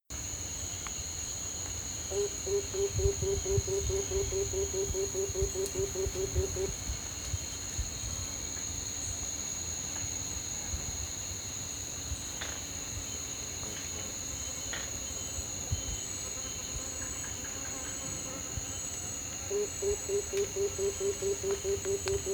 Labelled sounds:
White-mantled Barbet (Capito hypoleucus)
- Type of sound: song
- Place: Rio Claro, Doradal, Antioquia, Colombia
- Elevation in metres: 400
- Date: 2018-07-14 07:30